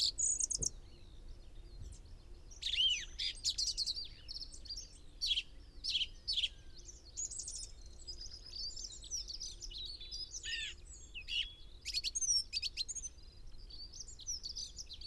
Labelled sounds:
Song Thrush (Turdus philomelos)
- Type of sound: song